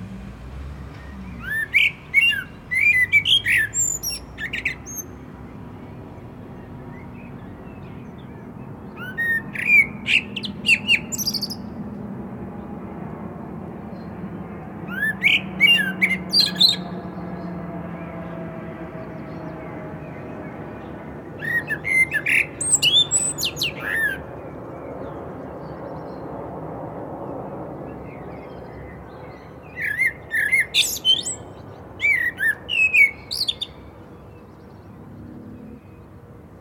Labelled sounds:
Common Blackbird (Turdus merula)
- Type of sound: song